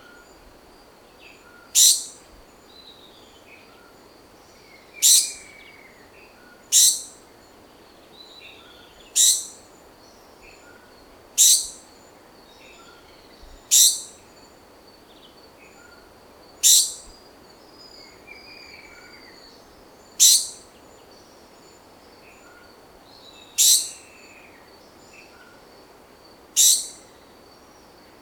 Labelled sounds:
Black-cheeked Gnateater (Conopophaga melanops)
- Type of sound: call